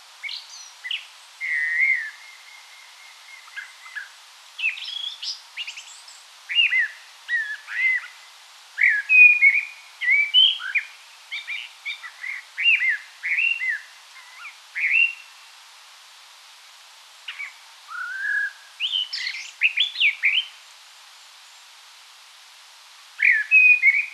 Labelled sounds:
Chinese Thrush (Turdus mupinensis)
- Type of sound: song